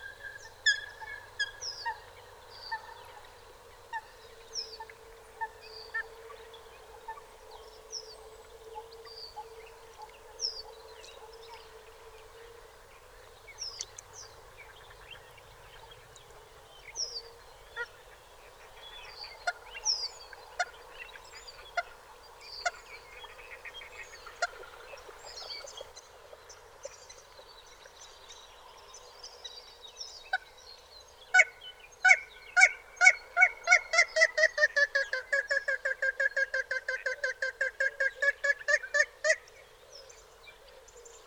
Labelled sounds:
Little Crake (Zapornia parva)
- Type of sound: song